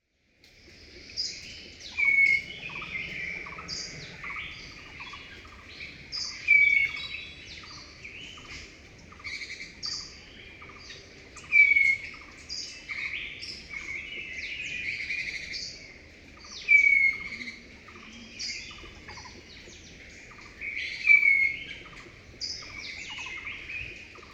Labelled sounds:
Silver-breasted Broadbill (Serilophus lunatus)
- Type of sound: song
- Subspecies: lunatus
- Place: Thi Nuey Station, Thung Yai Naresuan Wildlife Sanctuary, Thailand
- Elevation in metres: 800
- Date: 2017-12-08 08:00